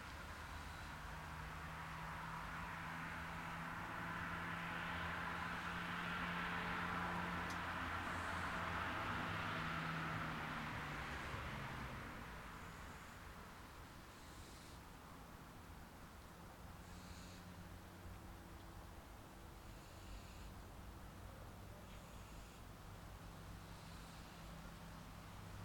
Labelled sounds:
Western Barn Owl (Tyto alba)